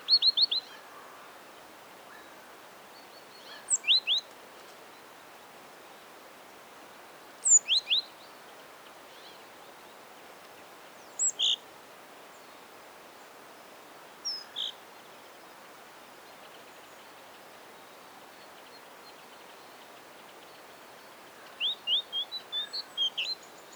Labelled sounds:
Great Tit (Parus major)